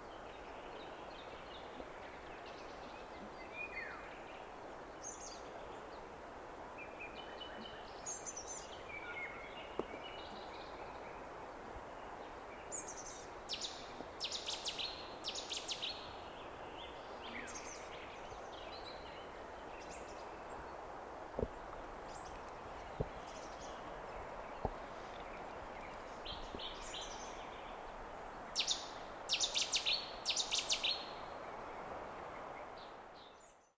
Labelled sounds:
Cetti's Warbler (Cettia cetti)
- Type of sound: song